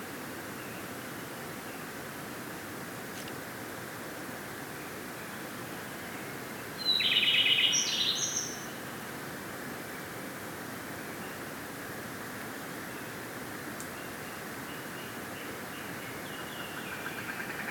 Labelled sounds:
Common Redstart (Phoenicurus phoenicurus)
- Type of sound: song